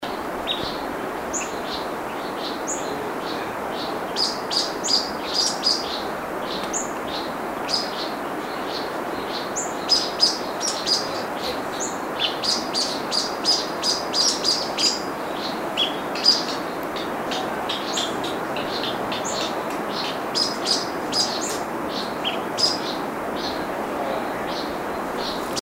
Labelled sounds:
White-tailed Nuthatch (Sitta himalayensis)
- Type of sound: call
- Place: Wangdue Valley, Bhutan
- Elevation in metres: 1800
- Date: 2012-11-04 10:30